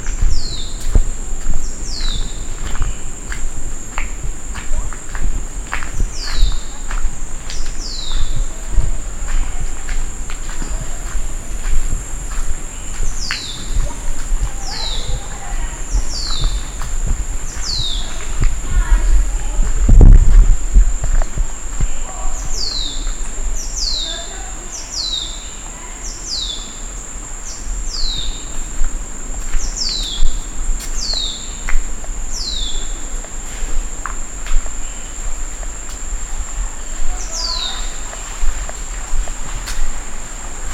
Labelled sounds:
White-throated Shrike-Tanager (Lanio leucothorax)
- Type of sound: song